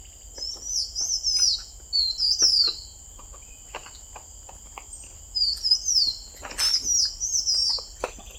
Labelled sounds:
Green Iora (Aegithina viridissima)
- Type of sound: call, song
- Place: Kota Tinggi, Johor, Malaysia
- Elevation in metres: 10
- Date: 2022-05-29 11:16